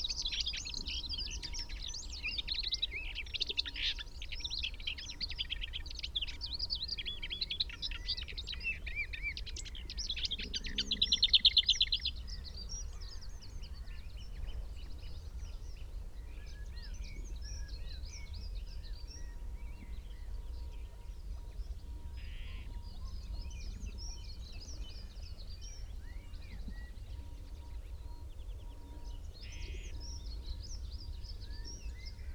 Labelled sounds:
Lesser Whitethroat (Curruca curruca)
- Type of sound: song